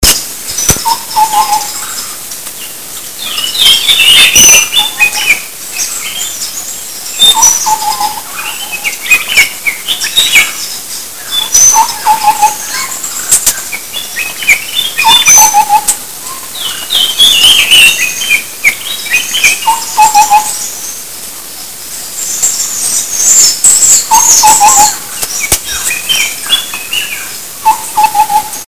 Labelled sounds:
Indian Scimitar Babbler (Pomatorhinus horsfieldii)
- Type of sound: call
- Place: Netravali WLS, South Goa, Goa, India
- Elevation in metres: 80
- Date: 2016-02-20 08:00